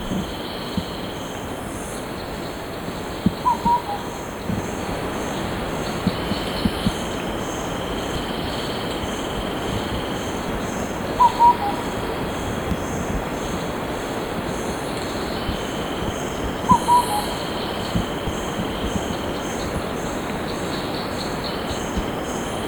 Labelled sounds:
Sulawesi Cuckoo (Cuculus crassirostris)
- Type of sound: song
- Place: Lore Lindu National Park, Sulawesi, Indonesia
- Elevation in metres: 1900
- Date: 1997-08-11
- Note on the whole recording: Bird (not seen) singing at night